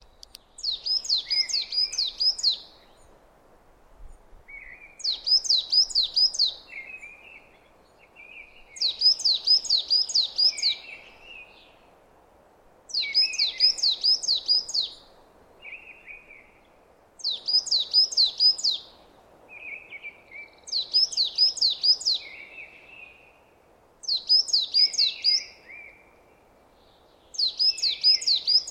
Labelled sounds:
Coal Tit (Periparus ater)
- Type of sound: song
- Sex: male
- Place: Kudowa-Zdrój, kłodzki, Województwo dolnośląskie, Poland
- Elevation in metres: 750
- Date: 2015-04-21 07:30